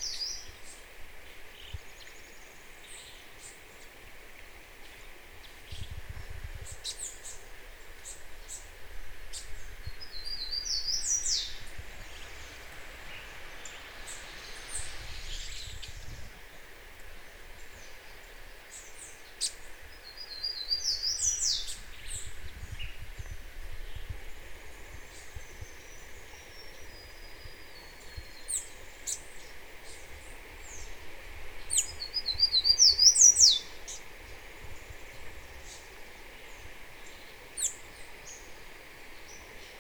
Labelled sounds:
Golden-crowned Warbler (Basileuterus culicivorus)
- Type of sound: song